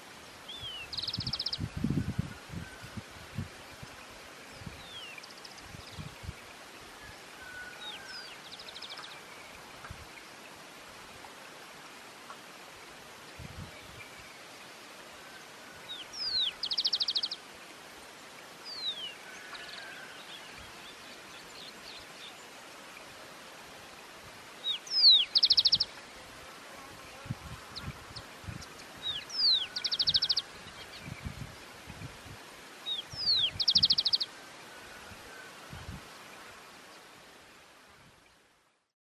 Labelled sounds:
Rufous-collared Sparrow (Zonotrichia capensis)
- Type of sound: song